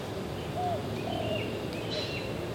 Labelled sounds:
Spotted Dove (Spilopelia chinensis)
- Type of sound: song
- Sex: male
- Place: Bogor Botanical Gardens, Bogor, West Java, Indonesia
- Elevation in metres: 280
- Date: 2015-03-30 06:30